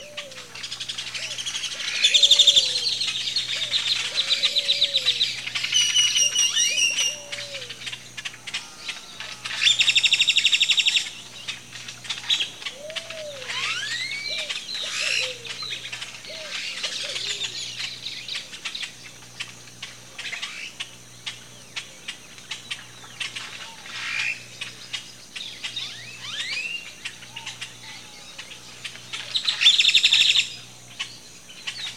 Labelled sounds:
Great-tailed Grackle (Quiscalus mexicanus)
- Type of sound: call
- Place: Hotel Talinul grounds, San Luis Potosí, Mexico
- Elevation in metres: 100
- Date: 2000-06-08 08:00
- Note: ID certainty 100%. (Archiv. tape 105 side A track 24 seq. A)